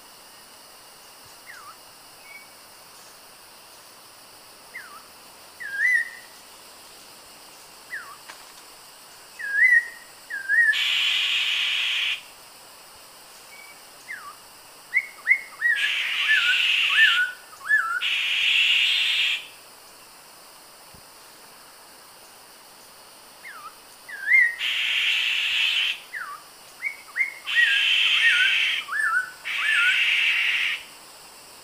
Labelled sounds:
Chestnut-hooded Laughingthrush (Pterorhinus treacheri)
- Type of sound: song